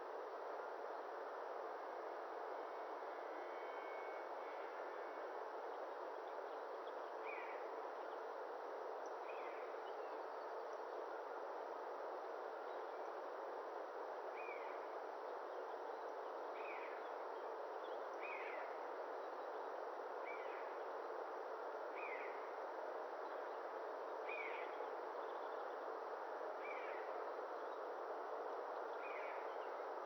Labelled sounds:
Eurasian Jay (Garrulus glandarius)
- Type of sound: call